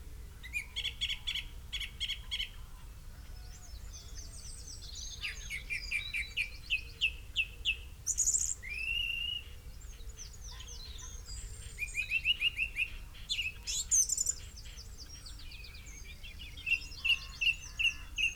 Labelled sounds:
Song Thrush (Turdus philomelos)
- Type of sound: song